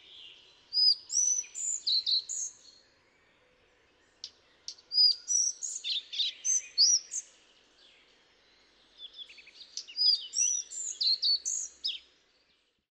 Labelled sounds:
Collared Flycatcher (Ficedula albicollis)
- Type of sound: song